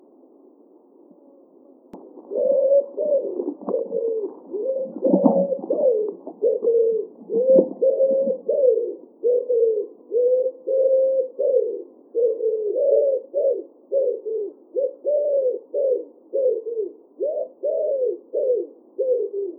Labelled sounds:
Common Wood Pigeon (Columba palumbus)
- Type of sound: call, song
- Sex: male
- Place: Lago di Perotto, Magliano in Toscana, Grosseto, Italy
- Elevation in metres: 80
- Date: 2012-05-31 18:00